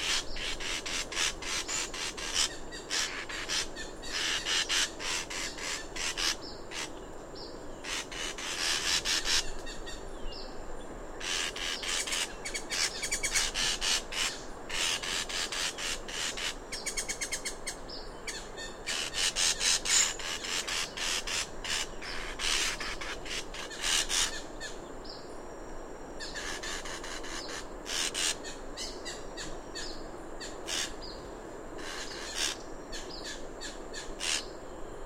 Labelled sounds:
Red-throated Ant Tanager (Habia fuscicauda)
- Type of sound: alarm call